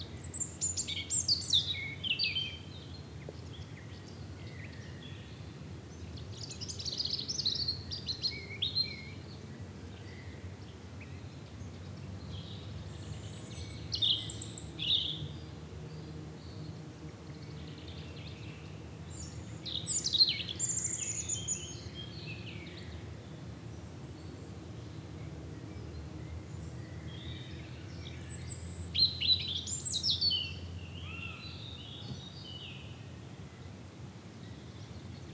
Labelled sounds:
European Robin (Erithacus rubecula)
- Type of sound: song